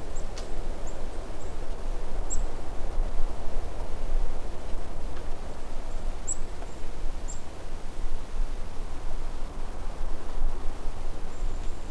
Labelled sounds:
Black-capped Chickadee (Poecile atricapillus)
- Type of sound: call